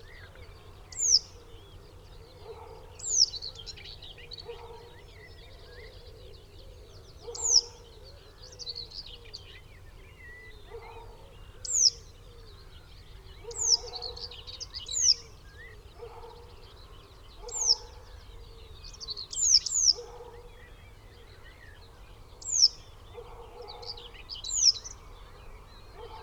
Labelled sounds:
Western Yellow Wagtail (Motacilla flava)
- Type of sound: call